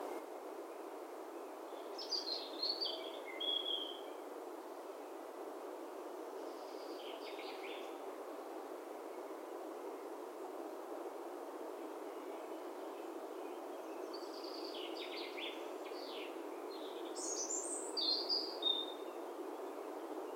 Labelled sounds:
European Robin (Erithacus rubecula)
- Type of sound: song
- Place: Augsburg, Hugenotten Weg -7brusta.nihol, Germany
- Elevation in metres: 500
- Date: 2016-07-04 08:30